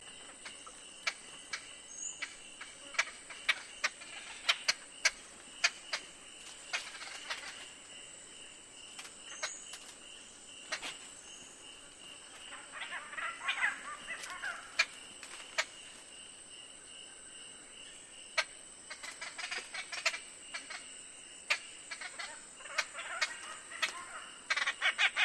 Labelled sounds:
Swamp Palm Bulbul (Thescelocichla leucopleura)
- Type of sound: call, song
- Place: Nyonié, Estuaire, Gabon
- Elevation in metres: 70
- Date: 2019-08-30 07:30